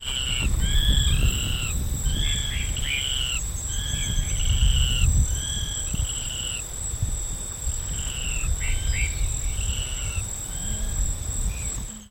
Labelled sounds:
Ocellated Crake (Micropygia schomburgkii)
- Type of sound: song
- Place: La Gran Sabana, Bolívar, Venezuela
- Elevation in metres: 1200
- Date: 2015-02-12 14:30